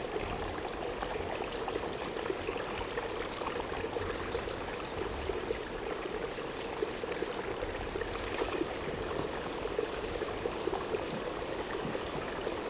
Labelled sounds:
Common Firecrest (Regulus ignicapilla)
- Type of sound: call
- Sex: male
- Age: adult
- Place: Arrondissement de Gap (near Ancelle), Hautes-Alpes, Provence-Alpes-Côte d'Azur, France
- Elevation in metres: 1600
- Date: 2023-03-25 10:00
- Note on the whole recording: Bruit d'un ruisseau, en forêt d'altitude